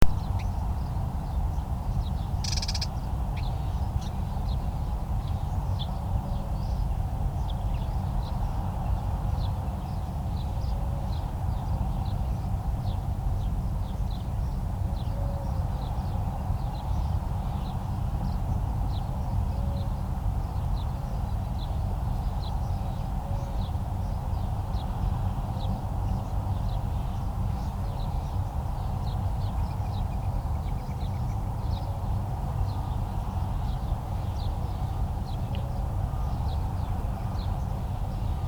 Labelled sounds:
Menetries's Warbler (Curruca mystacea)
- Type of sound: alarm call, call
- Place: Al Gharbia, Abu Dhabi, United Arab Emirates
- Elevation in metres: 0
- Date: 2021-03-27 15:00